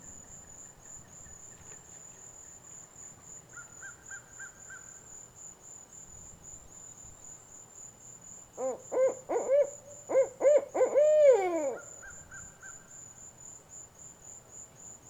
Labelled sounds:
Barred Owl (Strix varia)
- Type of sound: call